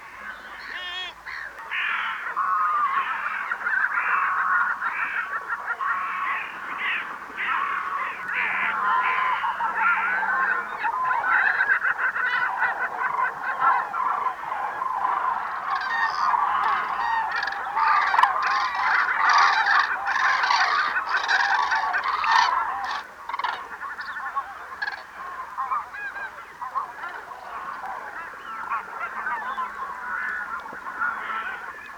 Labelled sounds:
Caspian Gull (Larus cachinnans)
- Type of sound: call, nocturnal flight call, song
- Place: Arrondissement de Sarrebourg-Château-Salins (near Tarquimpol), Moselle, Grand Est, France
- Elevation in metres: 220
- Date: 2023-02-12 07:00